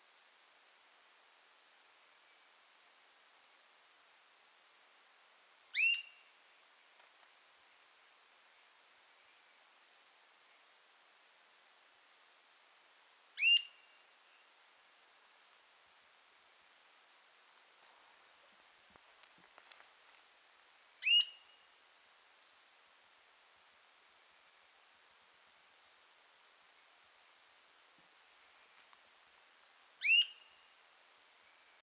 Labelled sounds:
Nutting's Flycatcher (Myiarchus nuttingi)
- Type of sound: call